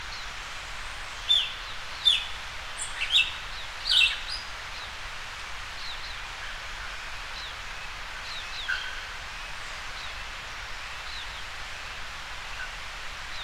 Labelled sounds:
Yellow-legged Thrush (Turdus flavipes)
- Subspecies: flavipes